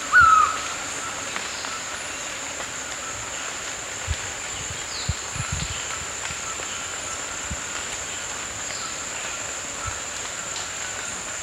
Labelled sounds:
Black-throated Trogon (Trogon rufus)
- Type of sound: song